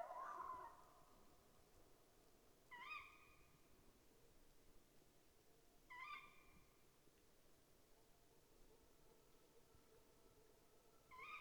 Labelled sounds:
Tawny Owl (Strix aluco)